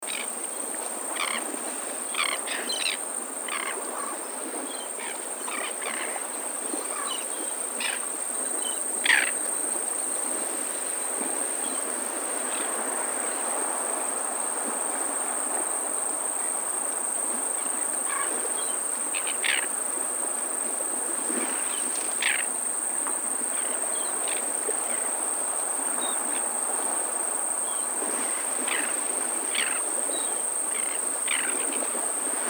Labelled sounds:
Greater Crested Tern (Thalasseus bergii)
- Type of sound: flight call
- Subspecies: cristatus
- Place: Pulau Lusaolate, near Sawai, Seram, Indonesia
- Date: 2012-08-24 15:40
- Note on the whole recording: The higher pitched of the two call types on this cut are made by an immature bird that was following an adult - the adult was making the lower pitched calls